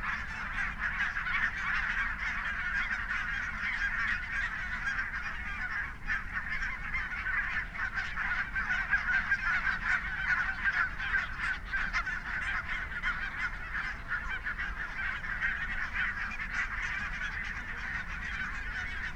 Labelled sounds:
Barnacle Goose (Branta leucopsis)